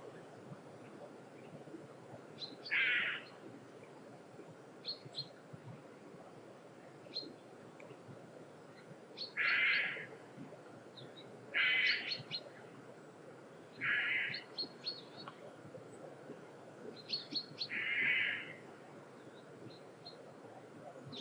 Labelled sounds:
Eurasian Jay (Garrulus glandarius)
- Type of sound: alarm call